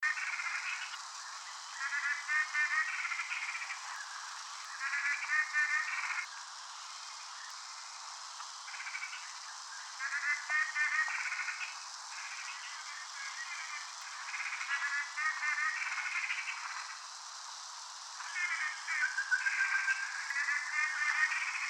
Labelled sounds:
Lowland Tiny Greenbul (Phyllastrephus debilis)
- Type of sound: song
- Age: adult
- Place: Cheringoma, Sofala, Mozambique
- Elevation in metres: 110
- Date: 2019-12-17 07:00
- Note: More than one bird calling in the tall canopy of the lowland sand forests of central Mozambique in the morning in mid summer. Cicada noise has been filtered out as much as possible